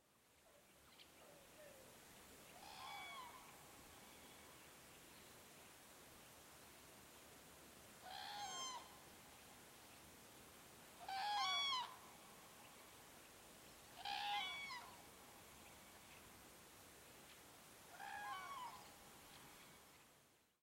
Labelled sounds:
Common Crane (Grus grus)
- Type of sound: call
- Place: Järveküla, Tarvastu Parish, Viljandi County, Estonia
- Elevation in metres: 50
- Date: 2018-08-04 07:00